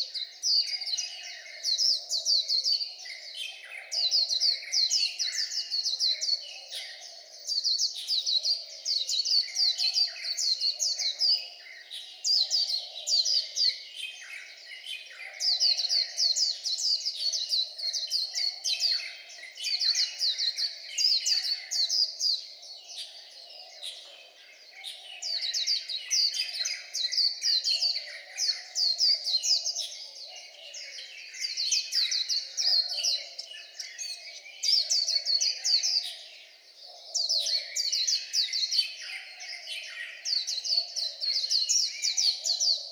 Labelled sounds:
Swinhoe's White-eye (Zosterops simplex)
- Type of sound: dawn song